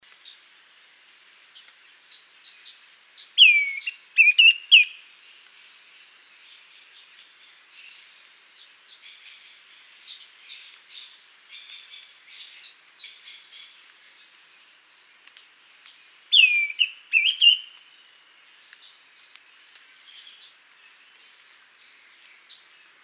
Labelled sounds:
Greenish Schiffornis (Schiffornis virescens)
- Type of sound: song
- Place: Ubatuba, SP. Fazenda Angelim, Brazil
- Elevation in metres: 30
- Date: 2004-10-25 06:00
- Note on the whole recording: Lowland humid forest